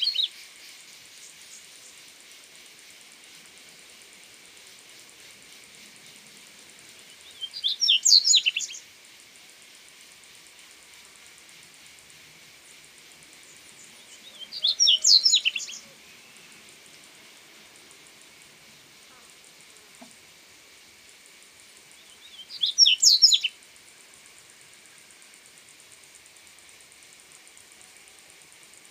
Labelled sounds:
Yellow-bellied Seedeater (Sporophila nigricollis)
- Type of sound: song